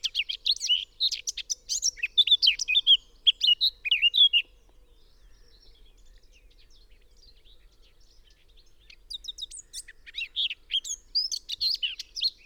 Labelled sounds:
Eurasian Blackcap (Sylvia atricapilla)
- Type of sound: song